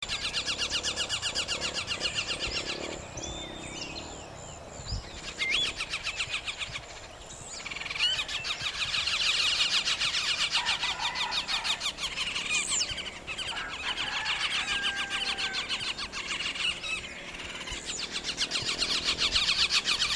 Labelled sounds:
Yellow-tufted Woodpecker (Melanerpes cruentatus)
- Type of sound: call
- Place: Quebrada Mishquiyacu, Moyobamba, San Martin, Peru
- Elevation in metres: 1100
- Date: 2012-11-27 09:00